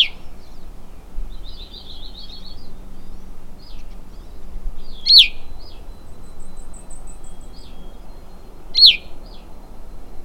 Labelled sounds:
Bicknell's Thrush (Catharus bicknelli)
- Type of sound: call